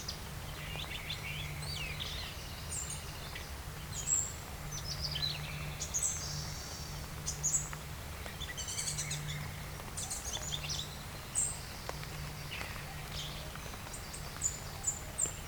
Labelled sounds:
Asian Brown Flycatcher (Muscicapa dauurica)